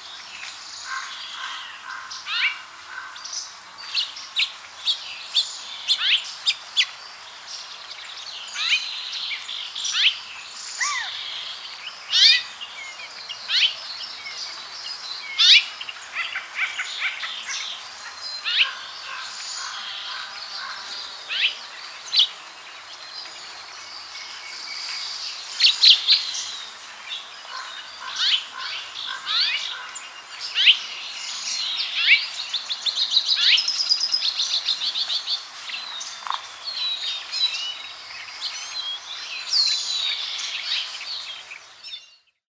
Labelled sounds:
House Finch (Haemorhous mexicanus)
- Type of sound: call